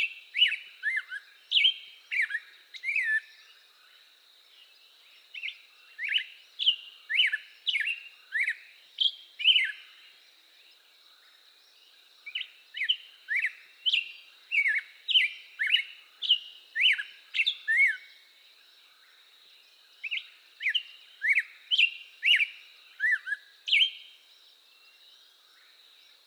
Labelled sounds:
Black-headed Grosbeak (Pheucticus melanocephalus)
- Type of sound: song